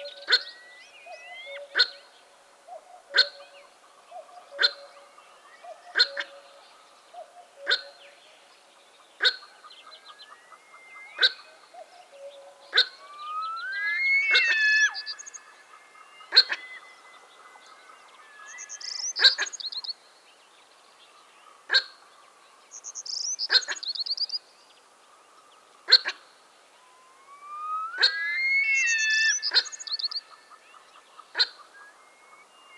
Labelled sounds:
Altai Snowcock (Tetraogallus altaicus)